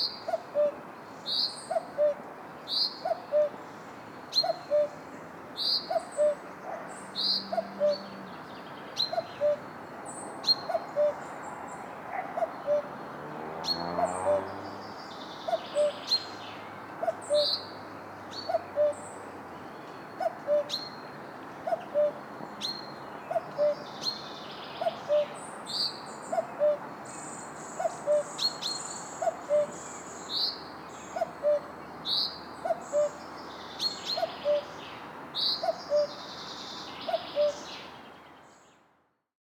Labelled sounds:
Common Cuckoo (Cuculus canorus)
- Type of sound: song